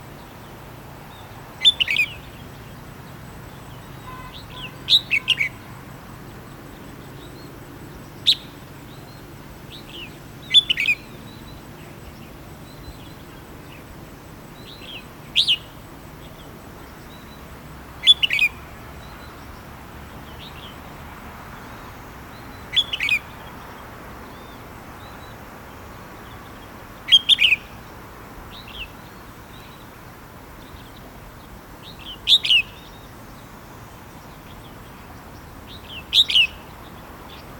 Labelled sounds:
Red-whiskered Bulbul (Pycnonotus jocosus)
- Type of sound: song